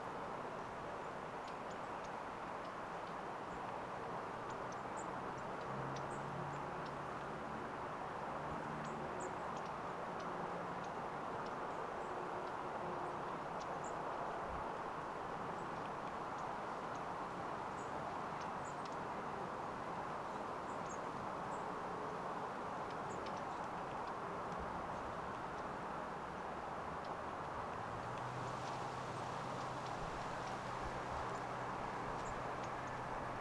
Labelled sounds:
Long-tailed Tit (Aegithalos caudatus)